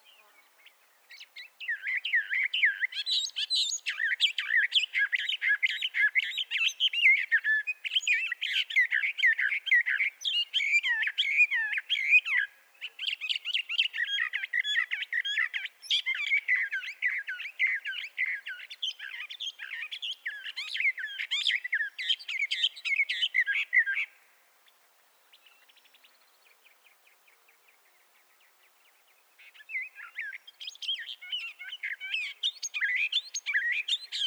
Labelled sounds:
Bendire's Thrasher (Toxostoma bendirei)
- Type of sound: song